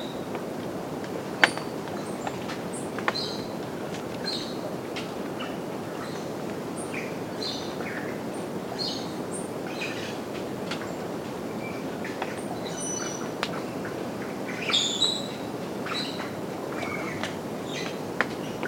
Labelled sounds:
Red-bellied Grackle (Hypopyrrhus pyrohypogaster)